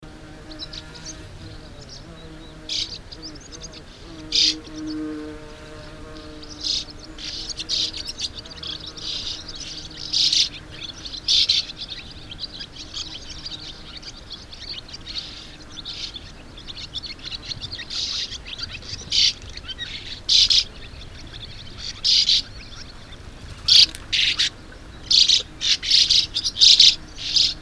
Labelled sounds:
Sand Martin (Riparia riparia)
- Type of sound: call, flight call
- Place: Kilninver, Argyll and Bute, Scotland, United Kingdom
- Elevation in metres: 80
- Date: 2005-08-09 06:15